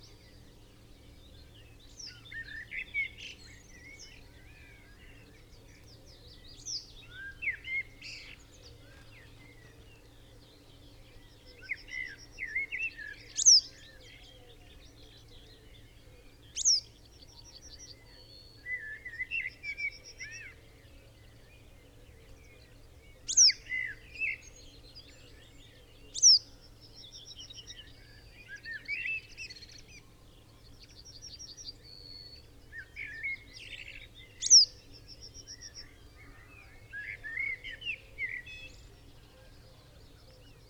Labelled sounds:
Western Yellow Wagtail (Motacilla flava)
- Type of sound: call, flight call
- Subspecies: flavissima
- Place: Ryedale District (near Helperthorpe), North Yorkshire, England, United Kingdom
- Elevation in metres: 80
- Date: 2019-05-18 05:58